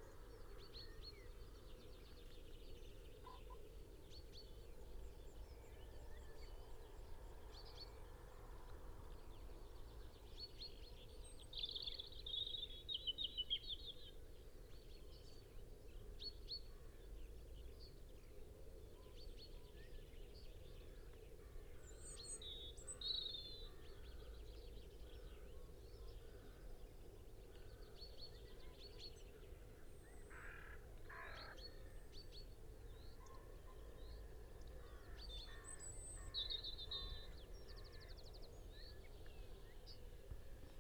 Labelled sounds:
European Robin (Erithacus rubecula)
- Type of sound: song